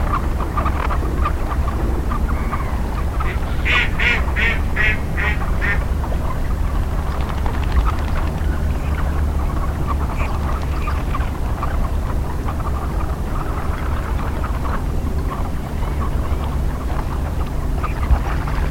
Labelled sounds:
Tufted Duck (Aythya fuligula)
- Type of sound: call
- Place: Radolfzell am Bodensee, Freiburg, Baden-Württemberg, Germany
- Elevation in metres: 400
- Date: 2016-12-23 00:00